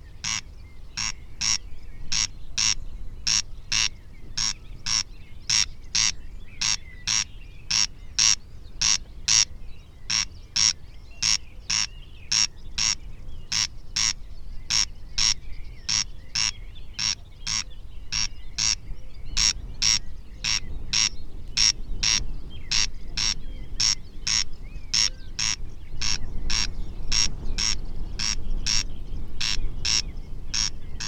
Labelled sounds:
Corn Crake (Crex crex)
- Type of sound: song